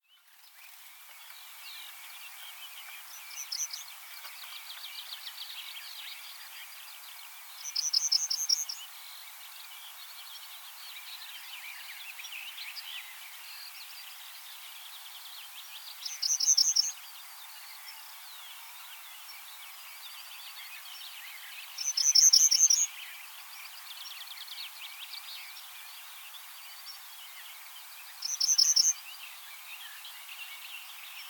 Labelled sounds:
Yellowhammer (Emberiza citrinella)
- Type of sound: call, song
- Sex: male
- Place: Sandemar, Sweden
- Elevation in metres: 10
- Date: 2020-06-02 05:30
- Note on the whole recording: Audiomoth Recording, Broken song and subsong